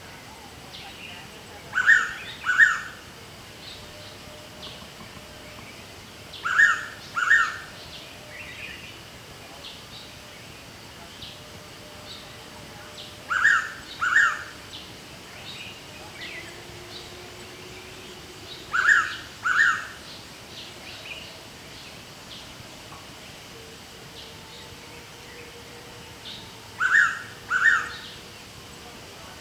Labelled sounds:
Blue-winged Pitta (Pitta moluccensis)
- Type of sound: song